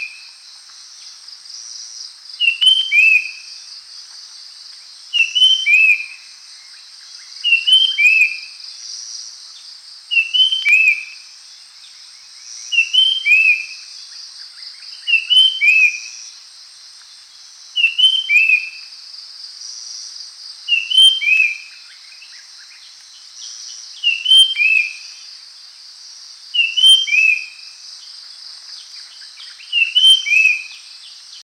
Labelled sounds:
Puff-throated Babbler (Pellorneum ruficeps)
- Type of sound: song